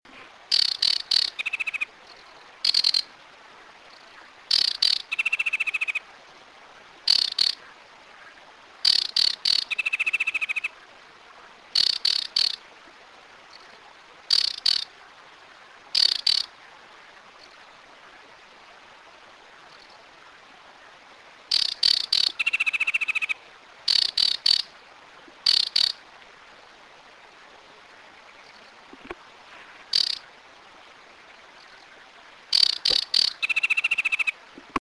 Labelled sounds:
Aquatic Warbler (Acrocephalus paludicola)
- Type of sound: song
- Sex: male
- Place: Warnie Kępy, Świnoujście, Województwo zachodniopomorskie, Poland
- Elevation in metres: 0
- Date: 2010-06-25 21:00